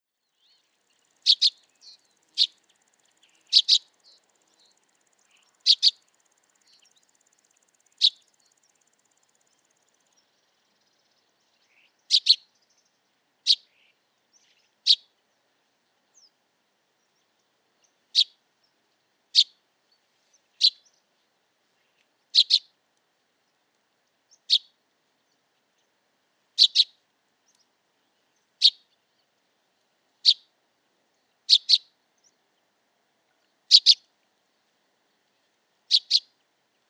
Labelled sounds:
Eurasian Tree Sparrow (Passer montanus)
- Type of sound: call
- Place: Umeå stad, Västerbottens län, Sweden
- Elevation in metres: 10
- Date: 2021-08-28 11:00